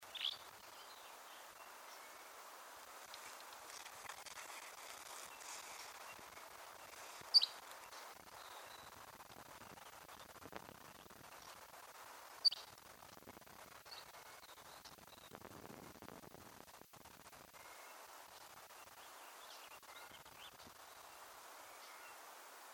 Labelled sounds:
American Dusky Flycatcher (Empidonax oberholseri)
- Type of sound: call, song
- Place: Cottonwood Basin, White Mountains, Mono, California, United States
- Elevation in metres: 2900
- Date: 2000-05-22
- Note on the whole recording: a variety of song phrases given somewhat more like calls; wind problems